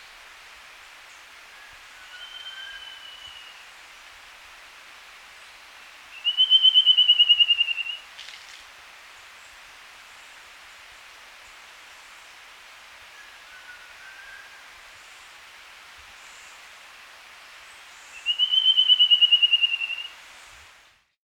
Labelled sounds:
Slaty-crowned Antpitta (Grallaricula nana)
- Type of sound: song